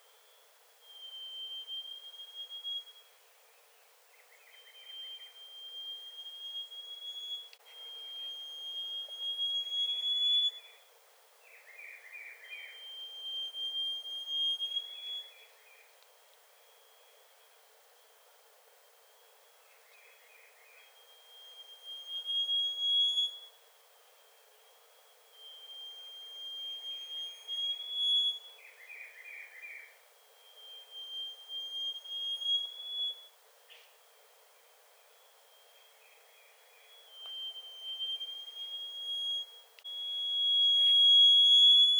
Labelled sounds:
Black-and-gold Cotinga (Lipaugus ater)
- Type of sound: song